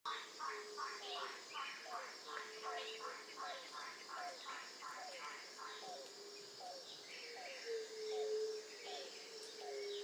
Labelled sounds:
Yellow-billed Cuckoo (Coccyzus americanus)
- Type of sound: song
- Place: Arroyo La Aduana, Álamos, Sonora, Mexico
- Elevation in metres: 600
- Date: 2018-07-23 07:10
- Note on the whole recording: C. c. occidentalis of some authors; population listed as Threatened in U.S.; three distant songs; interval shortened at 0:50 for two more